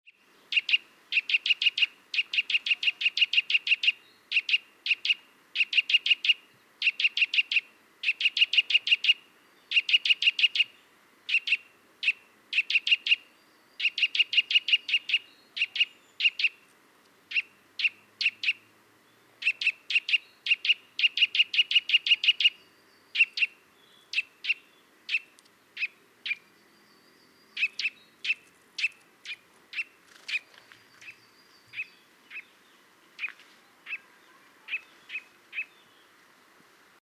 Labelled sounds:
Eurasian Nuthatch (Sitta europaea)
- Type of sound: song
- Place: Karuizawa forest, Nagano Prefecture, Japan
- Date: 2015-05-17 15:00